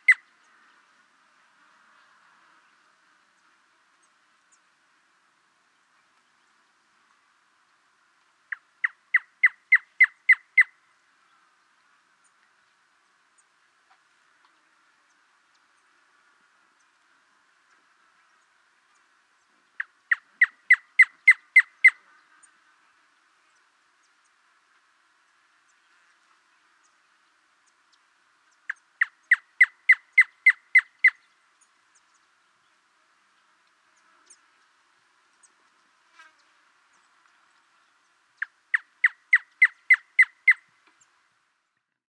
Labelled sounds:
Sandy Gallito (Teledromas fuscus)
- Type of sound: song